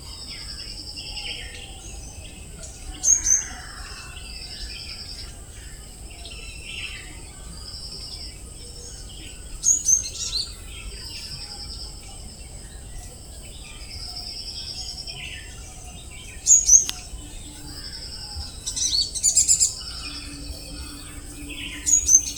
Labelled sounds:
Purple-rumped Sunbird (Leptocoma zeylonica)
- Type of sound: call
- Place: IIT Madras, Chennai, Tamil Nadu, India
- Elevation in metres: 10
- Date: 2015-10-22 06:00